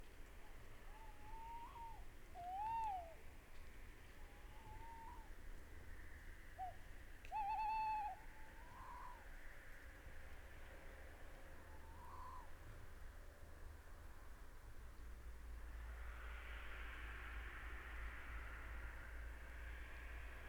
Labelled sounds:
Tawny Owl (Strix aluco)
- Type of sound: call
- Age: adult
- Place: Ryedale District, (near Helperthorpe), North Yorkshire, England, United Kingdom
- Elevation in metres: 90
- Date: 2020-11-10 06:00